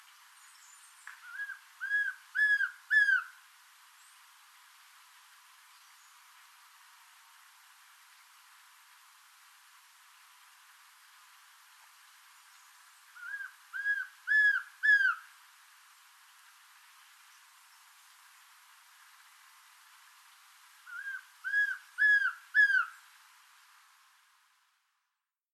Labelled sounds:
Masked Trogon (Trogon personatus)
- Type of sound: song
- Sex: male
- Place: Cajanuma, Podocarpus NP, Ecuador
- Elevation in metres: 2500
- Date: 2014-12-18 09:00